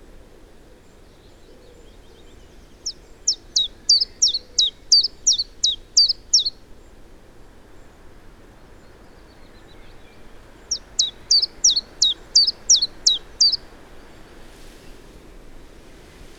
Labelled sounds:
Common Chiffchaff (Phylloscopus collybita)
- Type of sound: song